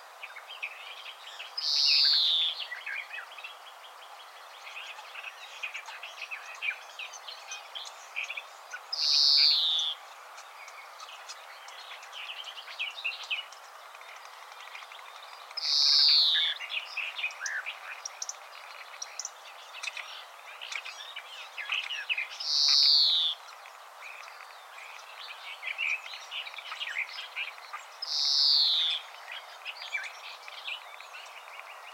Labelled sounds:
European Greenfinch (Chloris chloris)
- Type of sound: song